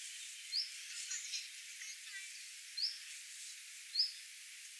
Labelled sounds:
Common Chiffchaff (Phylloscopus collybita)
- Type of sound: call
- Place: Rhineland-Palatinate (near Heidesheim am Rhein), Darmstadt, Rheinland-Pfalz, Germany
- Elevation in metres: 90
- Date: 2017-06-05 11:00
- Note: "sweeoo" developing to normal call?